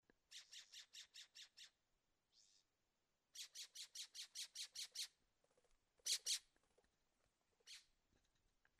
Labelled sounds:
Woodhouse's Scrub Jay (Aphelocoma woodhouseii)
- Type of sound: call
- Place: Hunter Canyon, Cochise County, Arizona, United States
- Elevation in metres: 1900
- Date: 2017-02-01 09:00